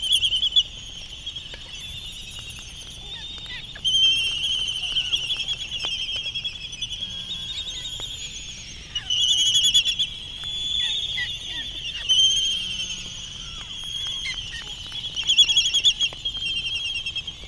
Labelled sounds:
Laysan Albatross (Phoebastria immutabilis)